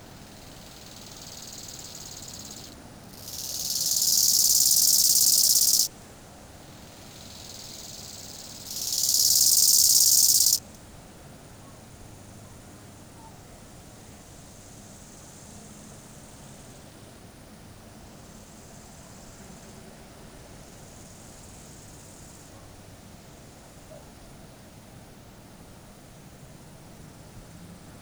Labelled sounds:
Chorthippus biguttulus
- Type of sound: calling song
- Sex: male
- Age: adult
- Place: Eijs, Railway verge Eijs, Netherlands
- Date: 1992-08-16
- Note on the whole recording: enkele exx., 1 op voorgrond